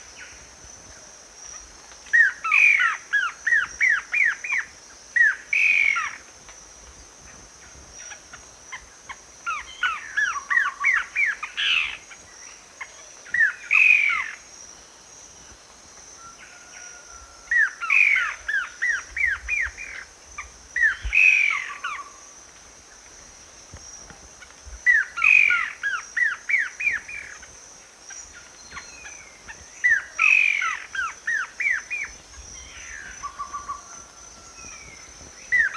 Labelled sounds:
Riparian Antbird (Cercomacroides fuscicauda)
- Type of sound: song